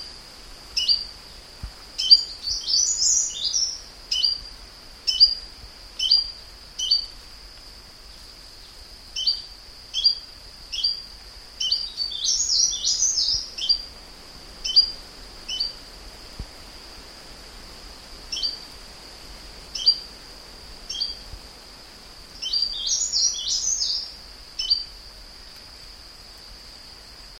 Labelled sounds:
Timor Leaf Warbler (Phylloscopus presbytes)
- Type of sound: song